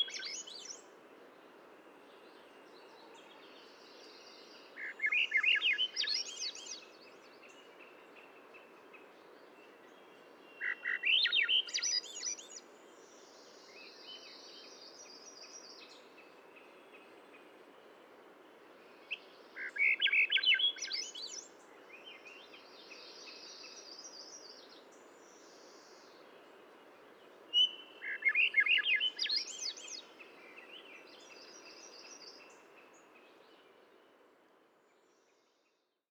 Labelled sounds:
Swainson's Thrush (Catharus ustulatus)
- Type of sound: song